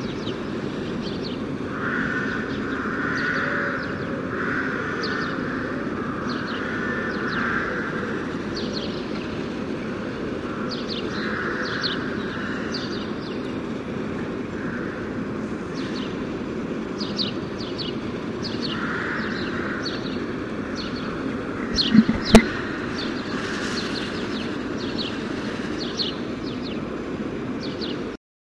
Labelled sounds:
Rook (Corvus frugilegus)
- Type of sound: call